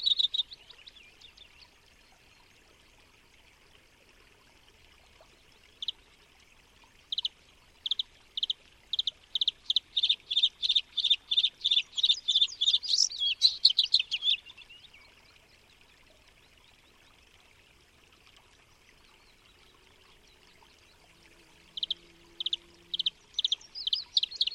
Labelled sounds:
Bluethroat (Luscinia svecica)
- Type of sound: song